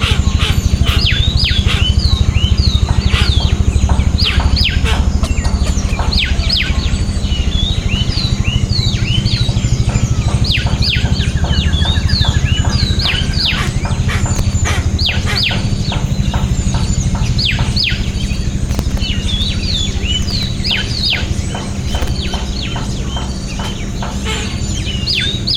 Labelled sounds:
Hoatzin (Opisthocomus hoazin)